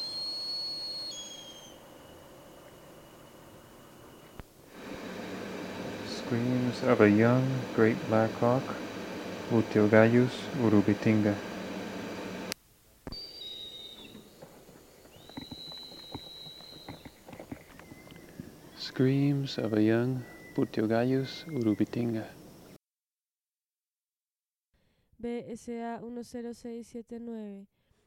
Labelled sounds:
Great Black Hawk (Buteogallus urubitinga)
- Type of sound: call